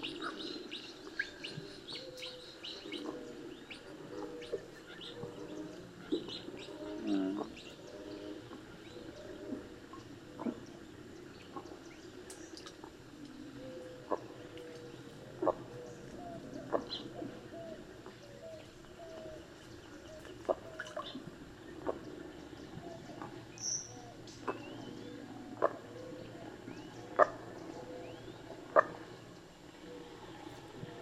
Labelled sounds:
American Coot (Fulica americana)
- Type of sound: call
- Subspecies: americana
- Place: San Bernardino National Wildlife Refuge, Cochise County, Arizona, United States
- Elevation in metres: 1100
- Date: 2021-08-29 06:51